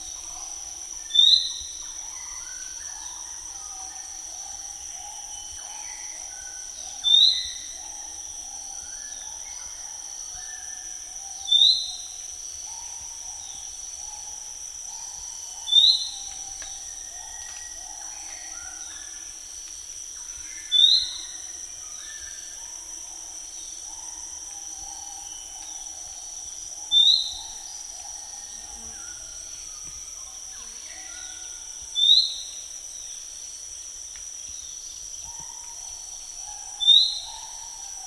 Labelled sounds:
Malayan Black-capped Babbler (Pellorneum nigrocapitatum)
- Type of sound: song
- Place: Taman Negara, Sungai Relau, Merapoh, Pahang, Malaysia
- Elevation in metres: 180
- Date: 2014-08-03 07:30